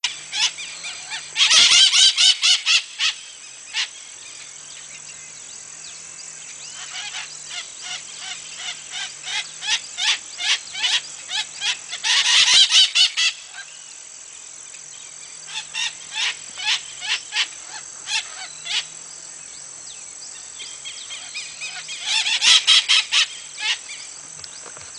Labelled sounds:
White-eyed Parakeet (Psittacara leucophthalmus)
- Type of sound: flight call, song
- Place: Petrolândia, Santa Catarina, Brazil
- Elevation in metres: 460
- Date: 2011-10-08 16:27